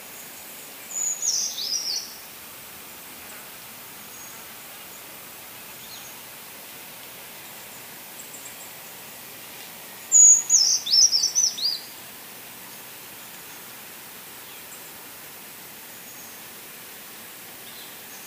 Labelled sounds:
Brown Creeper (Certhia americana)